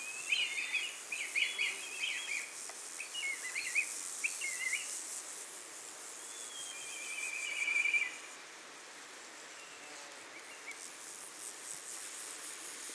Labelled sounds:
Black Kite (Milvus migrans)
- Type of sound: flight call